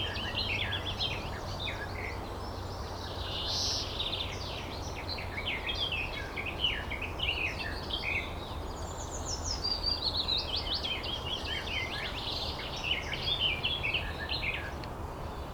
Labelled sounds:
Willow Warbler (Phylloscopus trochilus)
- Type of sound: song